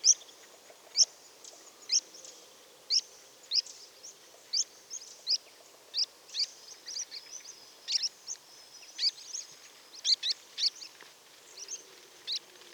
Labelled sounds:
Water Pipit (Anthus spinoletta)
- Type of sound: flight call